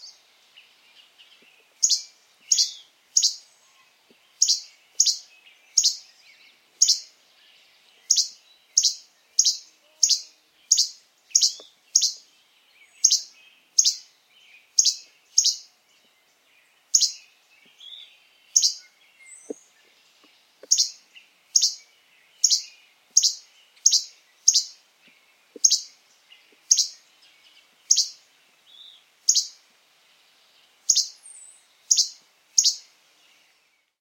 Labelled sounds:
Least Flycatcher (Empidonax minimus)
- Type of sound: song